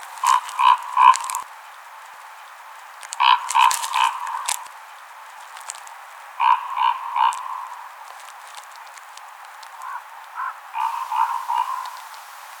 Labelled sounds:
Northern Raven (Corvus corax)
- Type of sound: flight call, song
- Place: Kvaløya, Tromsø, Norway
- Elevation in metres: 240
- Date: 2017-03-24 12:00
- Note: Sennheiser in parabola Telinga, Zoom H6